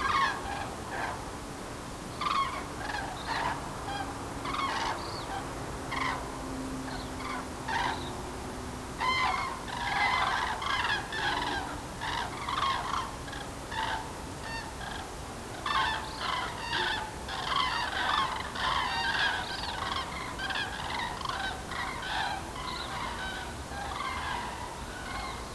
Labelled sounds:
Common Crane (Grus grus)